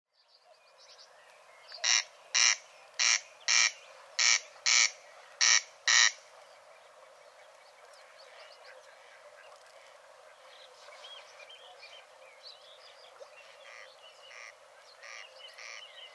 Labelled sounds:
Corn Crake (Crex crex)
- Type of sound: song
- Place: Borgfelder Wümmewiesen, Bremen, Germany
- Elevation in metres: 0
- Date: 2017-06-05 21:30